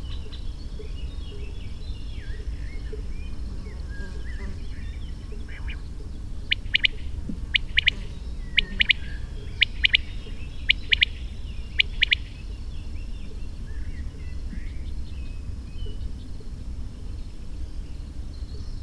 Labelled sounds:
Common Quail (Coturnix coturnix)
- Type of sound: song